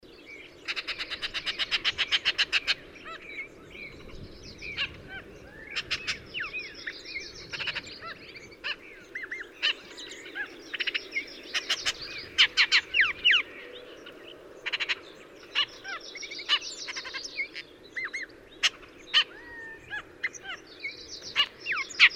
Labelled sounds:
Bullock's Oriole (Icterus bullockii)
- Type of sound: call, dawn song and rattles
- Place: Portal, Arizona, United States
- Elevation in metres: 1400
- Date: 2015-05-08 05:08
- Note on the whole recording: Individual No 2 (adult male), counter-singing (some good complex dawn song type notes) with No 1 from nearby low mesquites, at end went off to area just behind where No 1 had been, which had moved farther away